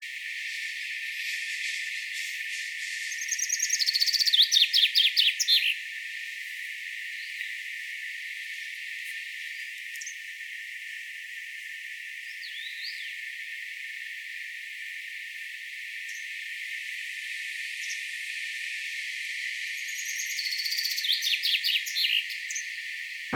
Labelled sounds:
Common Chaffinch (Fringilla coelebs)
- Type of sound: song
- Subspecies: coelebs
- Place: Cheboksary, gorod Cheboksary, Республика Чувашская - Чувашия, Russian Federation
- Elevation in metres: 190
- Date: 2014-06-07 12:00